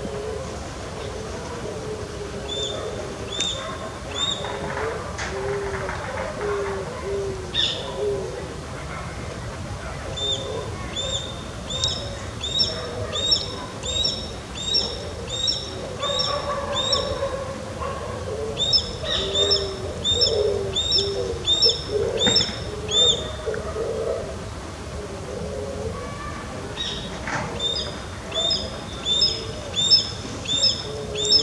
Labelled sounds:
Harris's Hawk (Parabuteo unicinctus)
- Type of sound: song